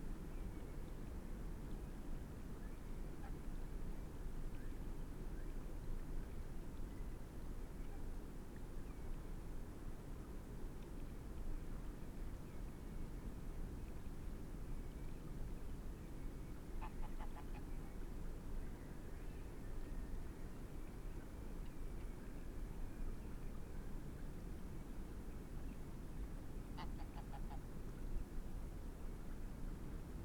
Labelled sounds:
Greylag Goose (Anser anser)
- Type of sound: call